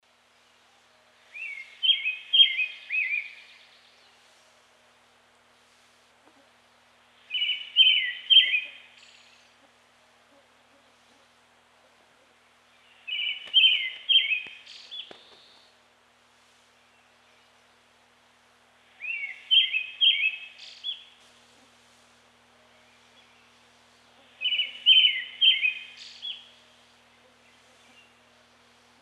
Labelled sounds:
Pale Thrush (Turdus pallidus)
- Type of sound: song
- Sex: male
- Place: Khabarovsky District, Khabarovskiy kray, Russian Federation
- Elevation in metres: 90
- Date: 1994-06-05 14:00